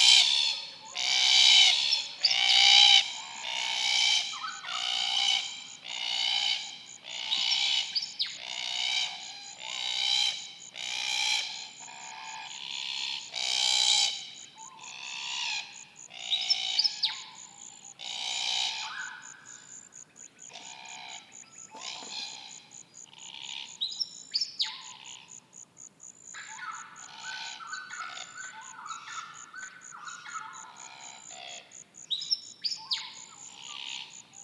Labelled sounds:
Glossy Black Cockatoo (Calyptorhynchus lathami)
- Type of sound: call